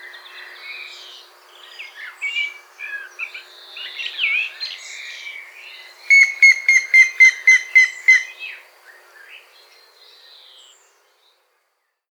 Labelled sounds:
Grey-headed Woodpecker (Picus canus)
- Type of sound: song